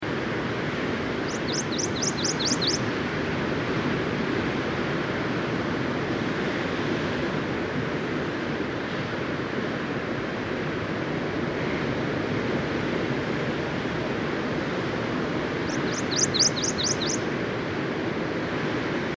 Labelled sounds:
Prothonotary Warbler (Protonotaria citrea)
- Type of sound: song
- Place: Pelee (near Leamington), Essex County, Ontario, Canada
- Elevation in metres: 180
- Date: 2019-05-12 14:00